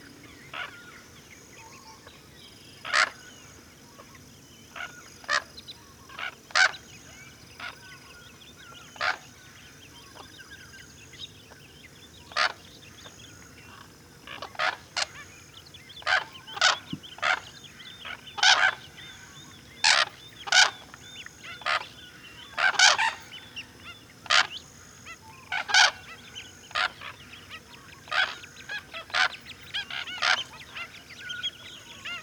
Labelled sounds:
Brolga (Antigone rubicunda)
- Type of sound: call
- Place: Mareeba Wetland Reserve, Queensland, Australia
- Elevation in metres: 400
- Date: 2009-09-08 07:30